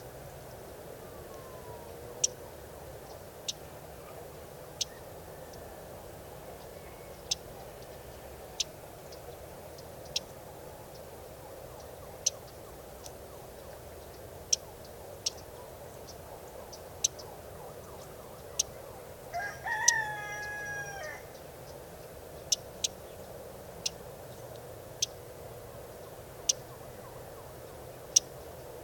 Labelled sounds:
Belding's Yellowthroat (Geothlypis beldingi)
- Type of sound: call